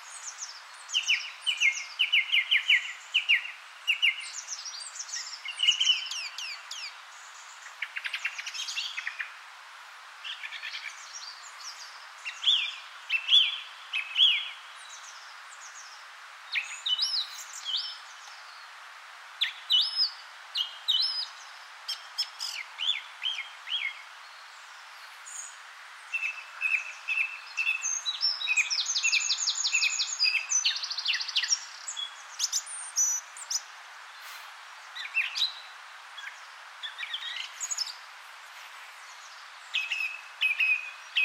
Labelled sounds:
Song Thrush (Turdus philomelos)
- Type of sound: song